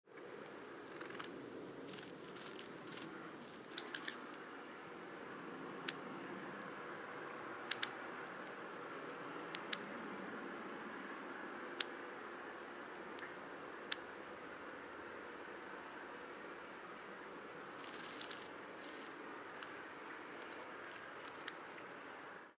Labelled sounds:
Hawfinch (Coccothraustes coccothraustes)
- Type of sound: call
- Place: Zawadowskie Islands Vistula River Warsaw, Poland
- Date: 2010-01-10 14:30
- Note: Alarm call by siting bird in small flock in presence of human